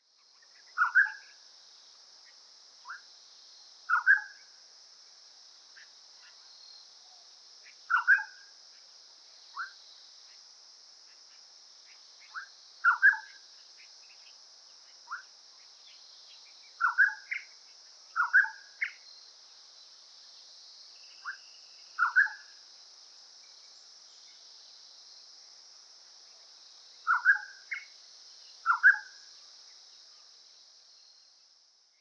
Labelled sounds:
Rusty-cheeked Scimitar Babbler (Erythrogenys erythrogenys)
- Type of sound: duet, song
- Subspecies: ferrugilatus
- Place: Nagarkot (north), Kavrepalanchok District, Bagmati Province, Nepal
- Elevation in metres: 2000
- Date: 2023-10-11 07:15